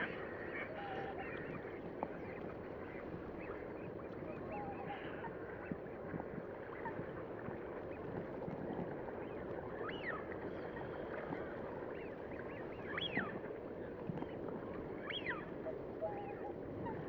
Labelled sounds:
Whooper Swan (Cygnus cygnus)
- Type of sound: alarm call, call
- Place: Saint-Quentin-en-Tourmont, Somme, Picardy, France
- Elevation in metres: 10
- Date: 2018-08-18 18:00